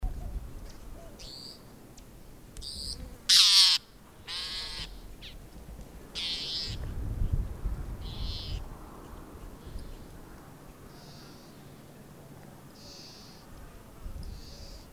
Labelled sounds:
Loggerhead Shrike (Lanius ludovicianus)
- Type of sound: call
- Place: Punta Estrella, Baja California, Mexico
- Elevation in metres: 0
- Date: 2008-05-08
- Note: calls of two birds, chasing/in flight